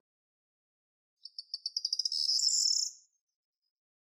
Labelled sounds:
Corn Bunting (Emberiza calandra)
- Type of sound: song
- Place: Wauwilermoos, Switzerland
- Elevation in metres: 500
- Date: 2022-06-28 07:30